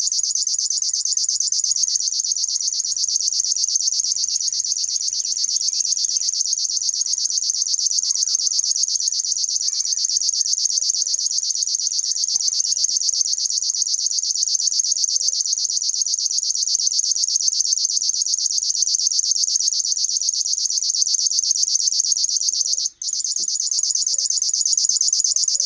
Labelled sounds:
River Warbler (Locustella fluviatilis)
- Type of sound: song